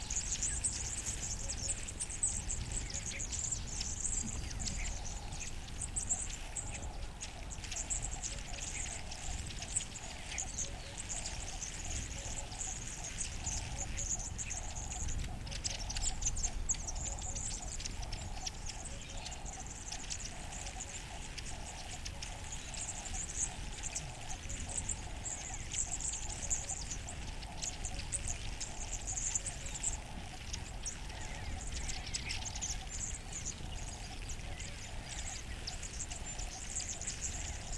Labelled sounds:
White-winged Widowbird (Euplectes albonotatus)
- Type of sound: call
- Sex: female, male
- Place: Manyoni, Singida, Tanzania
- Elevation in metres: 1400
- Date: 2014-08-30 7:15
- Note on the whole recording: A group of several hundreds birds at roost site in tall grass; approximatively 1 hour after dawn. The birds take off in several Rolling waves